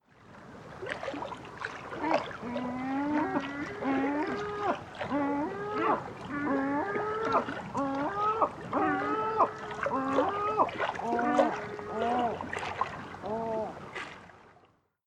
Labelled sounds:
Great Black-backed Gull (Larus marinus)
- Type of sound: call
- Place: Lövöbådan, Västerbottens län, Sweden
- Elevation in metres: 0
- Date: 2020-04-21 21:00